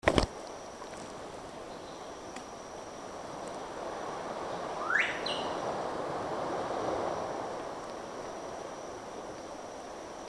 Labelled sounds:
Whistling Fruit Dove (Ptilinopus layardi)
- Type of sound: call
- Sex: male
- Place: Matana Dive Resort, Kadavu Province, Eastern Division, Fiji
- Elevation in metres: 30
- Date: 2013-09-20 16:30
- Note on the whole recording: Male initially sat high in large banyan, came in response to tape and perched 30m up a large tree nearby